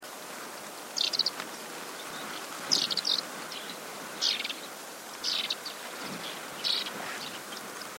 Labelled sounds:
Mediterranean Short-toed Lark (Alaudala rufescens)
- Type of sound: flight call
- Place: Belchite, Spain
- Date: 2012-01-03